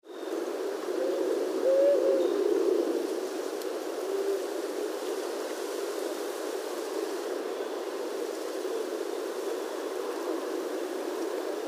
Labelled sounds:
Eurasian Eagle-Owl (Bubo bubo)
- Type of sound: song
- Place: Otok Ciovo, Općina Trogir, Split-Dalmatia County, Croatia
- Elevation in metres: 200
- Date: 2022-08-21 21:00